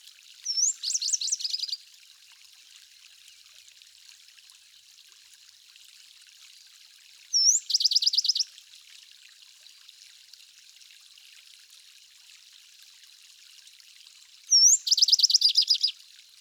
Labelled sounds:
Oaxaca Sparrow (Aimophila notosticta)
- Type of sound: song
- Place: San Agustín Etla, San Agustín Etla, Oaxaca, Mexico
- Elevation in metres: 1800
- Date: 2022-06-21 09:01
- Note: wildtronics mono amplified TAscam Dr05 water in BG